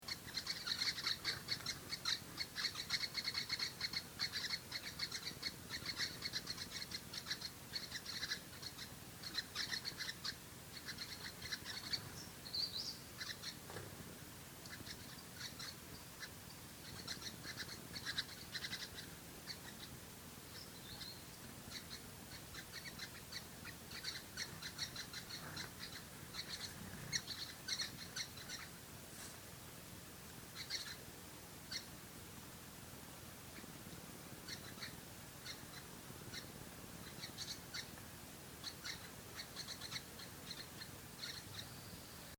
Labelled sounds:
Painted Finch (Emblema pictum)
- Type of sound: call
- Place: Hamersley Range, Western Australia, Australia
- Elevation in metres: 600
- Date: 2012-07-14 12:30
- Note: Small flock coming to drink at gorge